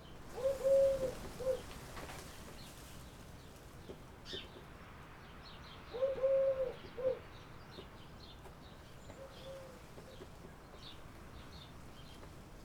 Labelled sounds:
Eurasian Collared Dove (Streptopelia decaocto)
- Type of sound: call